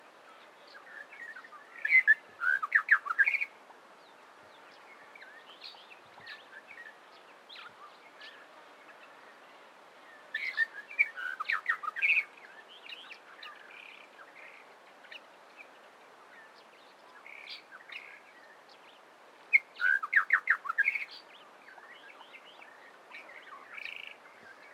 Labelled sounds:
Lesser Swamp Warbler (Acrocephalus gracilirostris)
- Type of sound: song
- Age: adult
- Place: Seekoei River 1, Karoo Gariep Nature Reserve, Hanover, Northern Cape, South Africa
- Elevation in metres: 1300
- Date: 2020-10-16 13:30
- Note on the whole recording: Bird heard singing from a large reed bed near a deep pool with other warblers calling from further down the reed bed in springtime